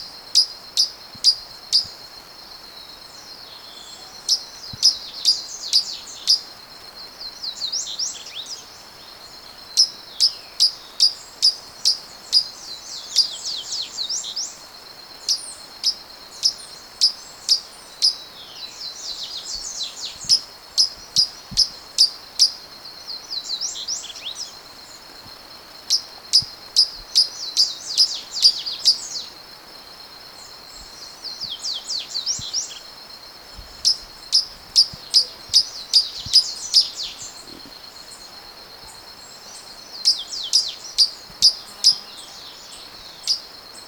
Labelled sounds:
Brown Violetear (Colibri delphinae)
- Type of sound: song